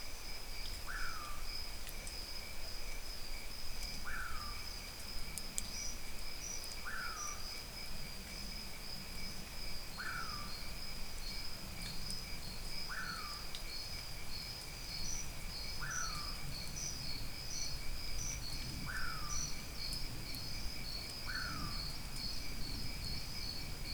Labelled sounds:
Ocellated Poorwill (Nyctiphrynus ocellatus)
- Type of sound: song